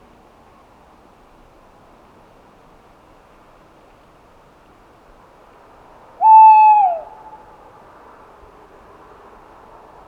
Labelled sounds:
Tawny Owl (Strix aluco)
- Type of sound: song